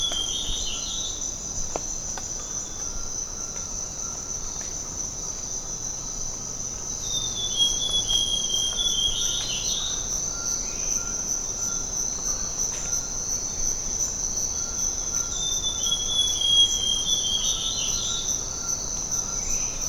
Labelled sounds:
Amazonian Grosbeak (Cyanoloxia rothschildii)
- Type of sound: song
- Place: Brazil
- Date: 2009-09-04